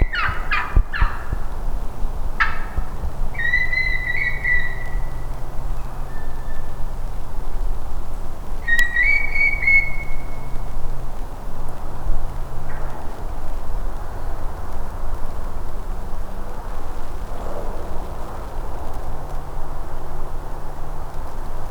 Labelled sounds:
Wild Turkey (Meleagris gallopavo)